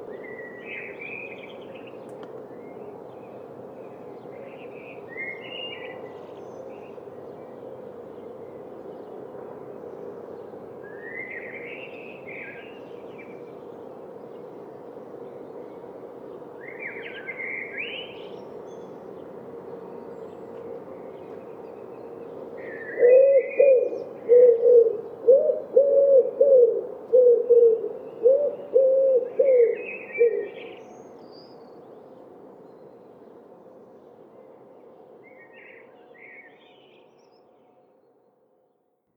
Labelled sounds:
Common Wood Pigeon (Columba palumbus)
- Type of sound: song